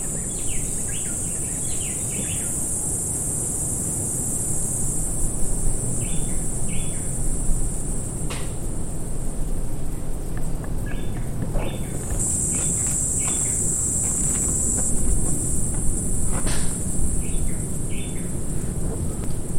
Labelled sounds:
Buff-breasted Wren (Cantorchilus leucotis)
- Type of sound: call
- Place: Between el Cabo San Juan and Arrecifes, Tayrona National Park, Santa Marta, Magdalena, Colombia
- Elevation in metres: 100
- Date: 2017-01-06 14:00
- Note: Another cut of the same individual as XC388387. At background another individual not seen , probably a duet?